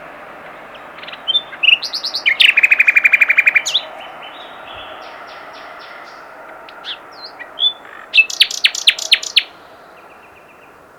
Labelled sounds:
Common Nightingale (Luscinia megarhynchos)
- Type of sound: song